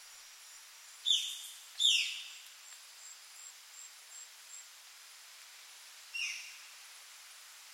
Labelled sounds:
Violaceous Jay (Cyanocorax violaceus)
- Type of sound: song
- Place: Alto Japurá, margem esquerda., Brazil
- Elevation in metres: 120
- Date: 2014-09-19 14:00